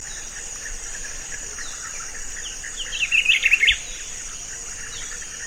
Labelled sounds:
Whistling Cisticola (Cisticola lateralis)
- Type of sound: song
- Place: Twifo, Central, Ghana
- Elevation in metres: 140
- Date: 2016-11-15 08:00